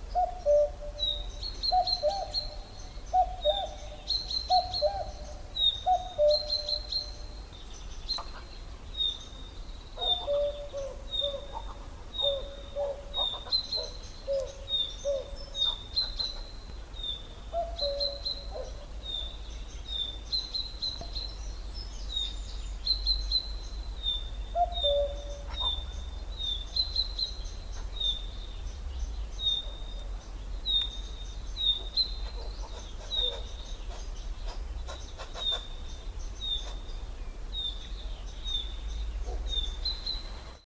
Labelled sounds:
Common Cuckoo (Cuculus canorus)